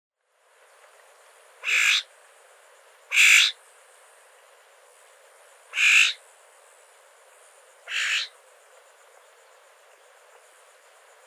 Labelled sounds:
Florida Scrub Jay (Aphelocoma coerulescens)
- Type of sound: call
- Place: Scrub Ridge Trail, Merritt Island NWR, Brevard County, Florida, United States
- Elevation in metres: 0
- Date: 2013-08-09 09:23
- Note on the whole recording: bird hoping for food from me